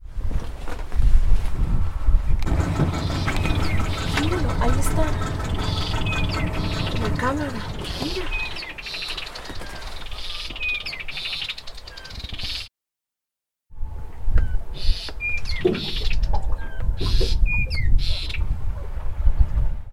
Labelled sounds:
Apolinar's Wren (Cistothorus apolinari)
- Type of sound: song
- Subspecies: apolinari
- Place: Sector La Custodia - Daitó, Lago de Tota (5.508, -72.912) - Aquitania, Boyacá, Colombia
- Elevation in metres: 3015
- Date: 2020-01-26 11:00